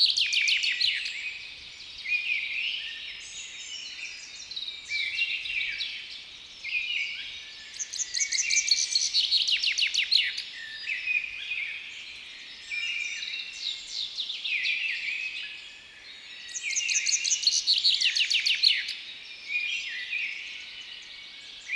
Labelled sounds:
Common Chaffinch (Fringilla coelebs)
- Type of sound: song